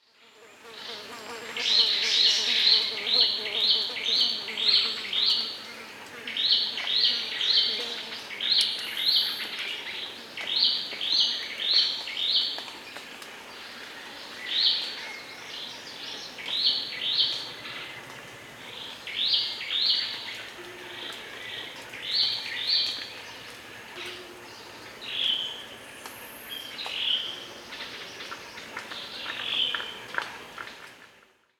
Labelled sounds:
Dark-necked Tailorbird (Orthotomus atrogularis)
- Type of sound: song
- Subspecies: nitidus
- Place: Kaeng Krachan National Park, Ban Krang, KM 15-18, Phetchaburi, Thailand
- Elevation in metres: 320
- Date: 2017-12-11 07:30